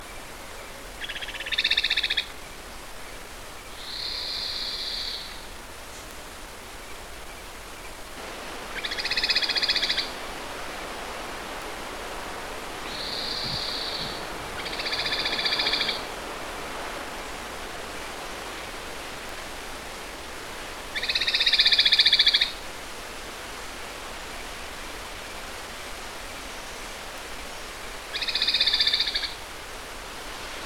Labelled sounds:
Merida Tapaculo (Scytalopus meridanus)
- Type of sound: call
- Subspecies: fuscicauda
- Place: Dinira National Park, Lara, Venezuela
- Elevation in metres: 2400
- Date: 2000-07-23 16:00
- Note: ID certainty 100%. (Archiv. tape 111 side B track 52 seq. A)